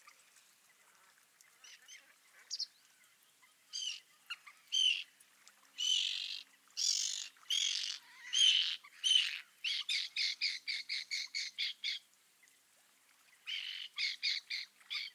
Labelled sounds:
Common Tern (Sterna hirundo)
- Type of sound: begging call
- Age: juvenile
- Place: Hensies, Hainaut, Wallonie, Belgium
- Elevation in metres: 20
- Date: 2018-07-24 17:00